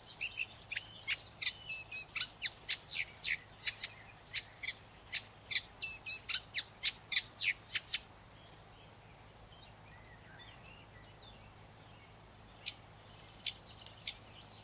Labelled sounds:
Eurasian Reed Warbler (Acrocephalus scirpaceus)
- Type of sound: song